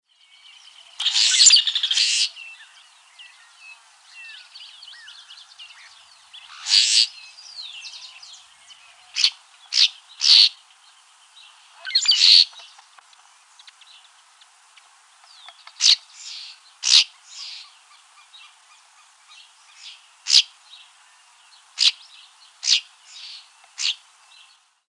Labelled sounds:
Screaming Cowbird (Molothrus rufoaxillaris)
- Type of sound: song
- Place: Monte Yucat, Cordoba, Argentina
- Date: 1984-11-01